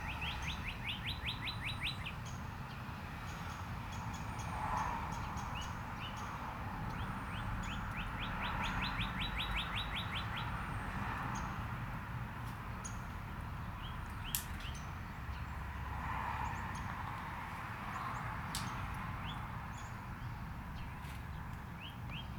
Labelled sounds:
Northern Cardinal (Cardinalis cardinalis)